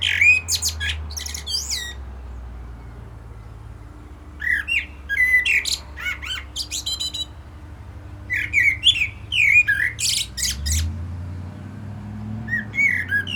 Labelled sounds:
Common Blackbird (Turdus merula)
- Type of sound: song